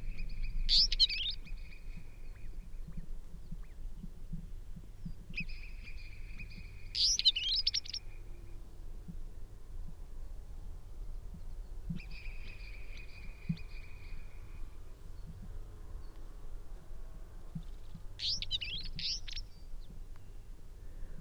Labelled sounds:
Northern Wheatear (Oenanthe oenanthe)
- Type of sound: song
- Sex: male
- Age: adult
- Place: Arrondissement de Gap (near Le Dévoluy), Hautes-Alpes, Provence-Alpes-Côte d'Azur, France
- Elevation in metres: 1800
- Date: 2023-04-27 13:00